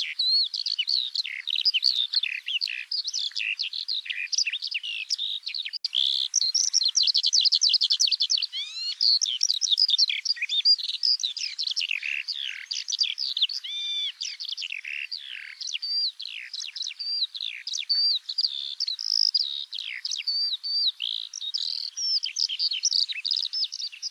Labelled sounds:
Eurasian Skylark (Alauda arvensis)
- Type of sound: song